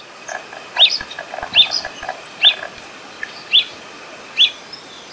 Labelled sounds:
Bran-colored Flycatcher (Myiophobus fasciatus)
- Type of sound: call
- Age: adult
- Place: Botumirim, Minas Gerais, Brazil
- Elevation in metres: 950
- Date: 2020-01-13 6:33